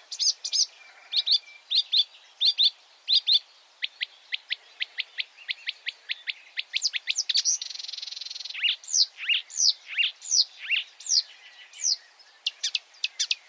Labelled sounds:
Marsh Warbler (Acrocephalus palustris)
- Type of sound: song